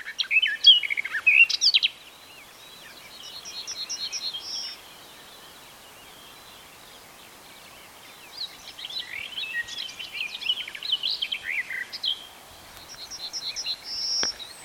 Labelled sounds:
Garden Warbler (Sylvia borin)
- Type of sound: song